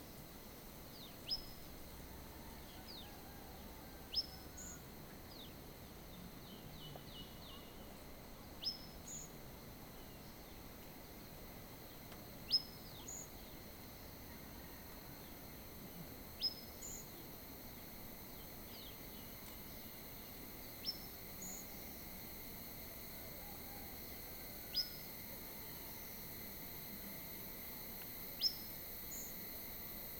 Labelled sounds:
Cardinal Myzomela (Myzomela cardinalis)
- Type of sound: call